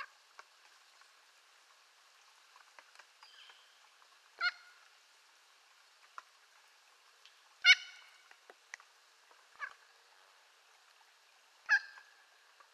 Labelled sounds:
Eared Quetzal (Euptilotis neoxenus)
- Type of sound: song